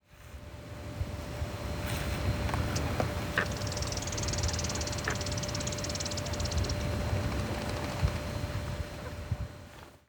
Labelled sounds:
Belding's Yellowthroat (Geothlypis beldingi)
- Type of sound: call
- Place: Todos Santos, La Paz, Baja California Sur, Mexico
- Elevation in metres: 10
- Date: 2023-02-19 14:33
- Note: Call note and Rattle from waters edge in vegitation, possibly the same bird as XC785346. Two birds probable